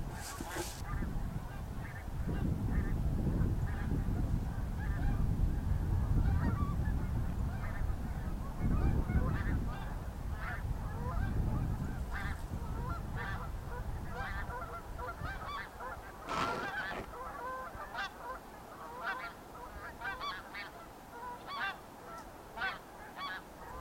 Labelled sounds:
Snow Goose (Anser caerulescens)
- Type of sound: flight call